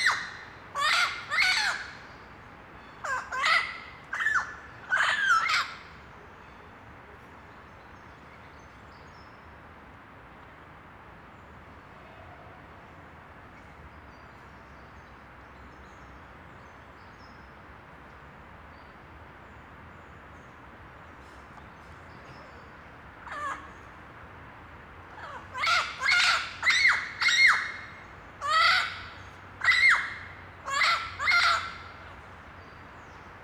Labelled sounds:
Yellow-headed Amazon (Amazona oratrix)
- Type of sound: call